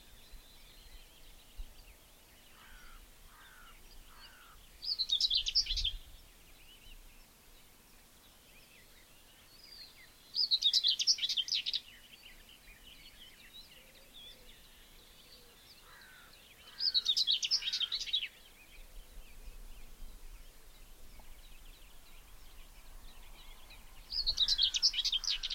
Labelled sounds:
Common Whitethroat (Curruca communis)
- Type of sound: song